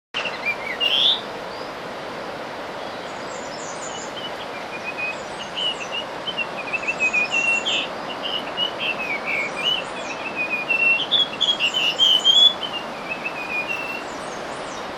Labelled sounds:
Russet-crowned Warbler (Myiothlypis coronata)
- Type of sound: song
- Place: Baños de Agua Santa, Cantón Baños, Tungurahua, Ecuador
- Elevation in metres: 2401
- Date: 2016-04-25 7:14
- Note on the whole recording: quick chirps, 4/25.7:14am.lowpoint